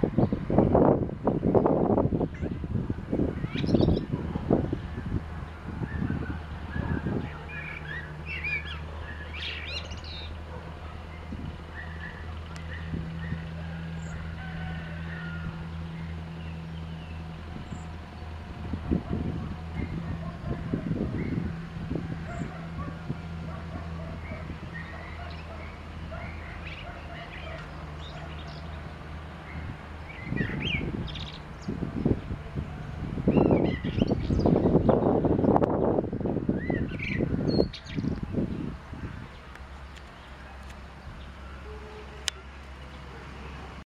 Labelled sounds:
Common Blackbird (Turdus merula)